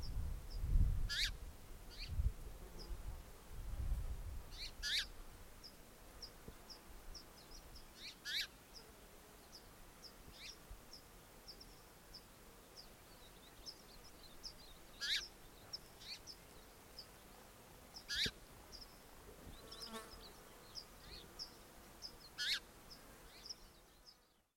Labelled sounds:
Red-mantled Rosefinch (Carpodacus rhodochlamys)
- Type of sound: call